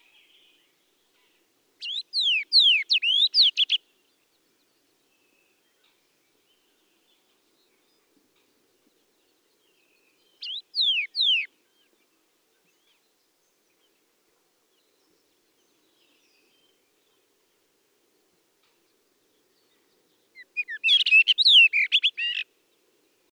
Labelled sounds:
Common Rock Thrush (Monticola saxatilis)
- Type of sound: song